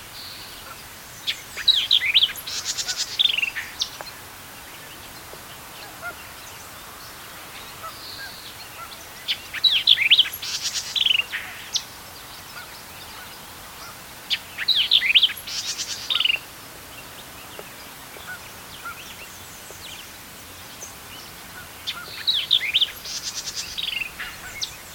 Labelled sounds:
White-eyed Vireo (Vireo griseus)
- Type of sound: song